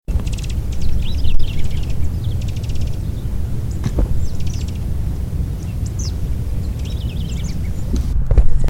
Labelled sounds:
Purple-collared Woodstar (Myrtis fanny)
- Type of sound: call
- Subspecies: fanny
- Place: Bosque protector Jerusalem, Pichincha, Ecuador
- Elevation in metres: 2250
- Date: 2009-06-17
- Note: Call from a male feeding in red cactus flowers